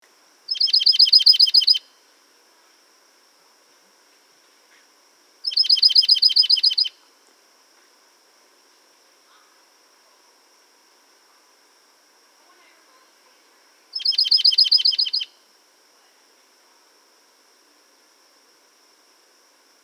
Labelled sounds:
Dark-eyed Junco (Junco hyemalis)
- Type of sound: song
- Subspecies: aikeni
- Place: Blue Bell Campground, Custer State Park, South Dakota, United States
- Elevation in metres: 1500
- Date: 2015-06-23 11:30
- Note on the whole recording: Song from a bird in the campground. Different individual than XC254477. Filtered lightly below 1kHz